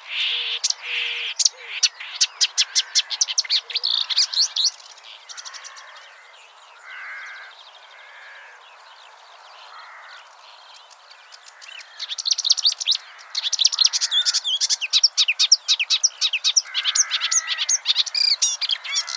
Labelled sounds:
Marsh Warbler (Acrocephalus palustris)
- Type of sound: song